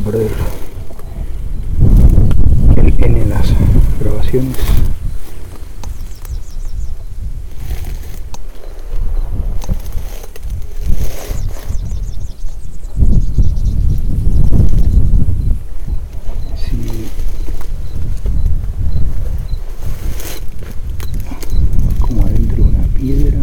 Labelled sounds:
Greater Yellow Finch (Sicalis auriventris)
- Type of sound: song